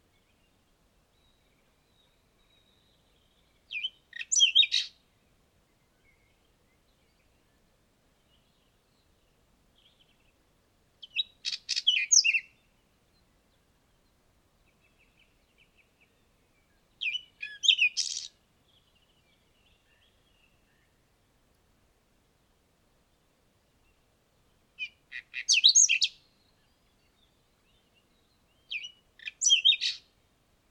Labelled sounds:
Whinchat (Saxicola rubetra)
- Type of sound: song